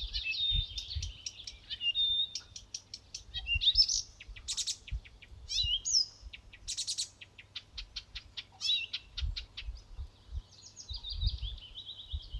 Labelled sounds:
Blyth's Reed Warbler (Acrocephalus dumetorum)
- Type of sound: song